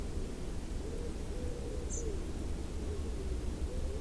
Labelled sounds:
Spotted Flycatcher (Muscicapa striata)
- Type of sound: call
- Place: Krautsand, Leuchtturmweg (Mitte) (near Drochtersen), Niedersachsen, Germany
- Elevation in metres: 0
- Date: 2022-08-04 06:04